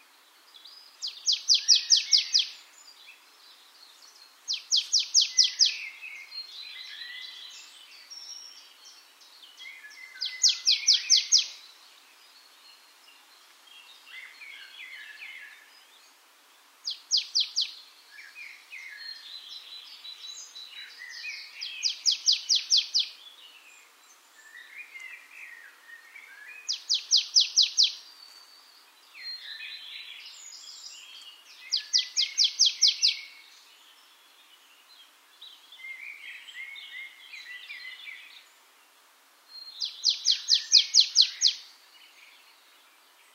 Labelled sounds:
Marsh Tit (Poecile palustris)